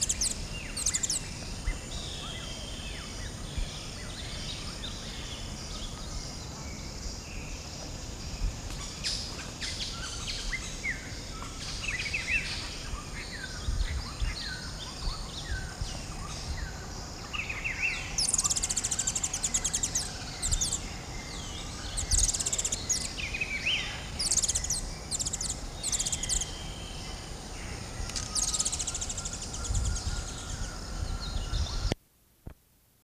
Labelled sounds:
Mangrove Hummingbird (Amazilia boucardi)
- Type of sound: call